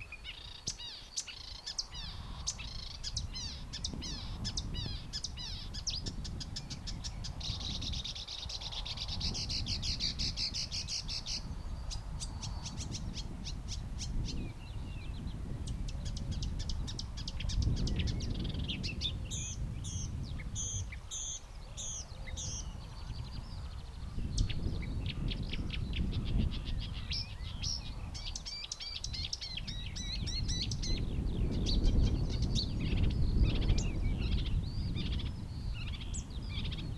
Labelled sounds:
Marsh Warbler (Acrocephalus palustris)
- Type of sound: song